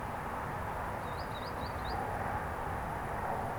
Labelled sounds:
Green Sandpiper (Tringa ochropus)
- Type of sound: nocturnal flight call
- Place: Lokeren, Oost-Vlaanderen, Vlaanderen, Belgium
- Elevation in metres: 9
- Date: 2021-09-26 22:40